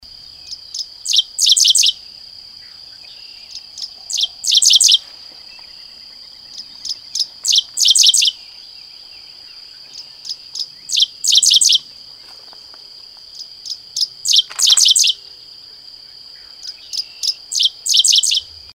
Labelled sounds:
Dickcissel (Spiza americana)
- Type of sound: song
- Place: Joachim Bible Refuge, Green County, Tennessee, United States
- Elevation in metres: 300
- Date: 2012-06-17